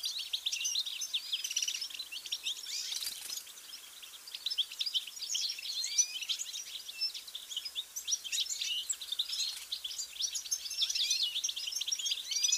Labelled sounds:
European Goldfinch (Carduelis carduelis)